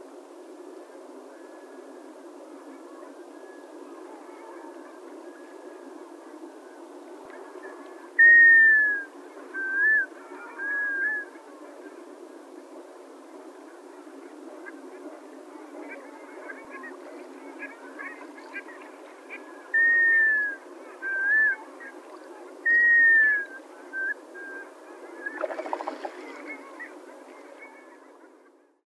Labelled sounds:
Black Scoter (Melanitta americana)